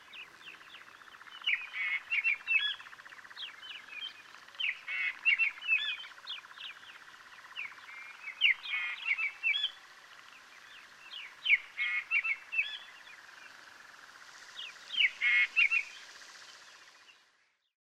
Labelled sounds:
Fork-tailed Drongo (Dicrurus adsimilis)